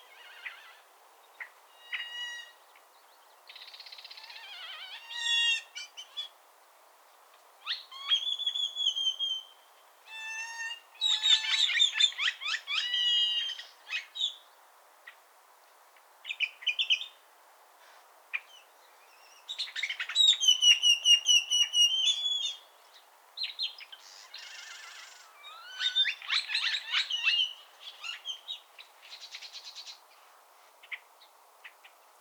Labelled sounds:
Great-tailed Grackle (Quiscalus mexicanus)